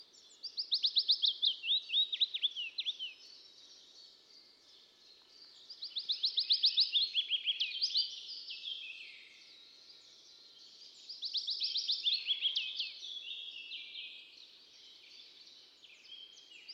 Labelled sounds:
Willow Warbler (Phylloscopus trochilus)
- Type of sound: aberrant, song
- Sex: male
- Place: Arrondissement d'Avesnes-sur-Helpe (near Locquignol), Nord, Hauts-de-France, France
- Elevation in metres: 160
- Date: 2024-03-26 11:00
- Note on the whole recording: SNR 50 dB(ISO/ITU) Some syllables of Common Chiffchaff are added at the end of some strophes. Looks like a Common Chiffchaff but more elegant and legs paler. Could be a juvenile "acredula" on migration ? Or Hybrid trochilus x collybita ?